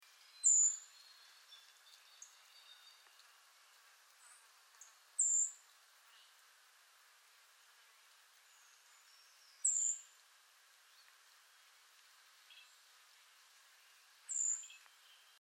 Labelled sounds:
Brown Creeper (Certhia americana)
- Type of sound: call
- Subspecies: albescens
- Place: Reserva de la Chara Pinta (Tufted Jay Preserve), Sinaloa, Mexico
- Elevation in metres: 2100
- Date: 2019-04-20 14:54